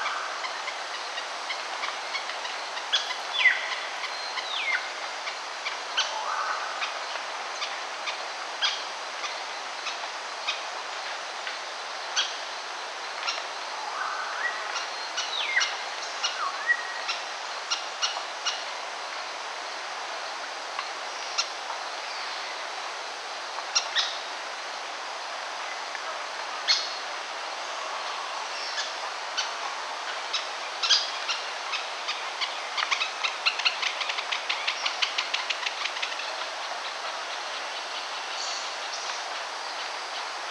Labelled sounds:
Moustached Treeswift (Hemiprocne mystacea)
- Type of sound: call